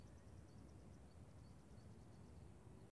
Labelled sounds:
Karoo Prinia (Prinia maculosa)
- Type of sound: call
- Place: Stellenbosch, Cape Winelands, Western Cape, South Africa
- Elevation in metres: 320
- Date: 2016-01-13 08:00
- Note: This call was recorded on 13 January 2016 at DeMorgenzon in Stellenbosch